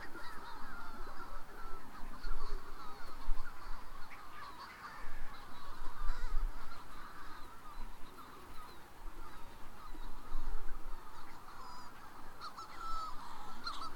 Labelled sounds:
Manx Shearwater (Puffinus puffinus)